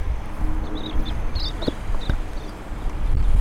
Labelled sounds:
Baird's Sandpiper (Calidris bairdii)
- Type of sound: call
- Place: Sandy Hook, Monmouth Co., NJ, United States
- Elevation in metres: 0
- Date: 2021-09-17 07:30